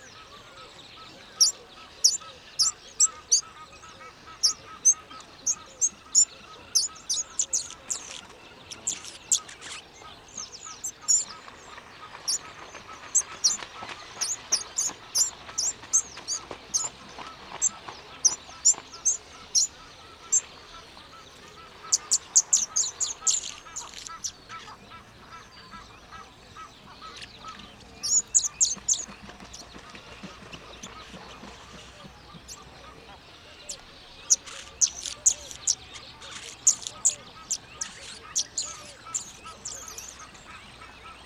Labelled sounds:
Northern Red Bishop (Euplectes franciscanus)
- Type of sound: call